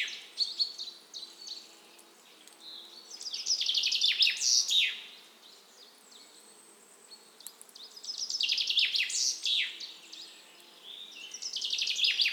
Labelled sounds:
Common Chaffinch (Fringilla coelebs)
- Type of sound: song